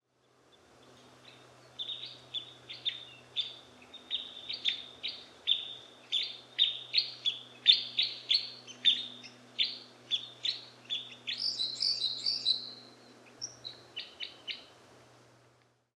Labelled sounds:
Parrot Crossbill (Loxia pytyopsittacus)
- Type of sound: flight call
- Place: Sönnerstgrundet, Umeå, Västerbottens län, Sweden
- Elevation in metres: 0
- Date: 2023-10-17 14:30
- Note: SNR 50dB (ISO/ITU). Call type N21